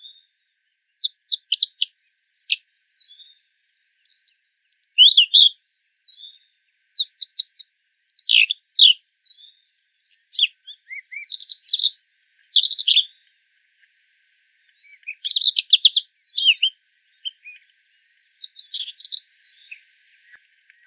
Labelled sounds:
Sabota Lark (Calendulauda sabota)
- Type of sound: song
- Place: Ventersdorp, Southern DC, North West, South Africa
- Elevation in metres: 1500
- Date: 2018-11-29 06:30
- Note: Wind noise removed